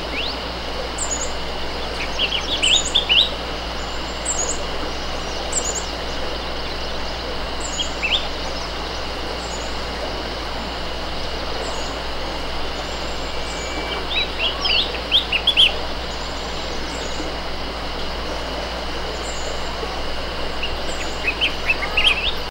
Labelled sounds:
Collared Finchbill (Spizixos semitorques)
- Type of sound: song